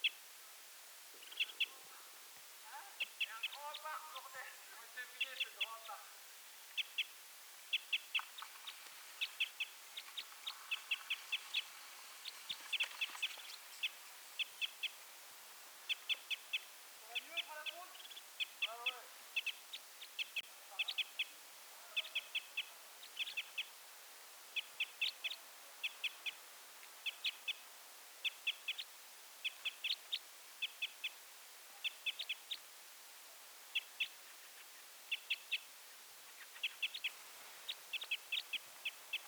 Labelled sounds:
Red Crossbill (Loxia curvirostra)